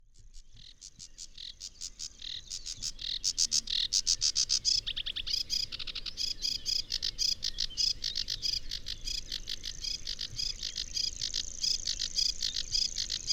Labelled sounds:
Sedge Warbler (Acrocephalus schoenobaenus)
- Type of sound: song
- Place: Lelystad, Lelystad, Flevoland, Netherlands
- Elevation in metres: 0
- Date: 2022-06-05 05:05